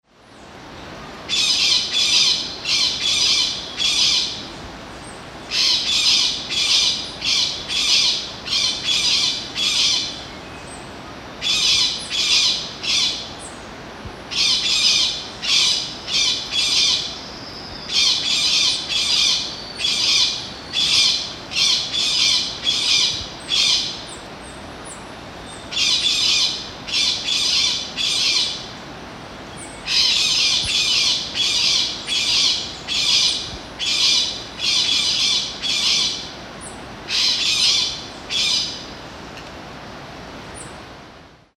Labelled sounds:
Bronze-winged Parrot (Pionus chalcopterus)
- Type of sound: call
- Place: Pichincha: Milpe, Ecuador
- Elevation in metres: 1040
- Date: 2021-04-06 08:42
- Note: Perched group